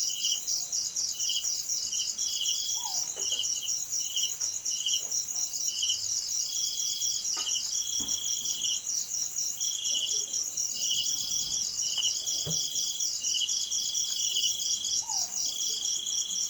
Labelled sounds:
Collared Scops Owl (Otus lettia)
- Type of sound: song